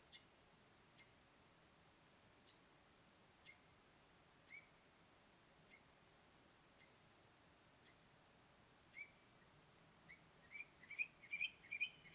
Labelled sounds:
Eurasian Stone-curlew (Burhinus oedicnemus)